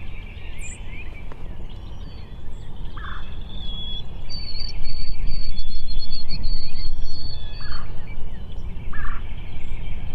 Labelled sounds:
White-throated Sparrow (Zonotrichia albicollis)
- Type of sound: song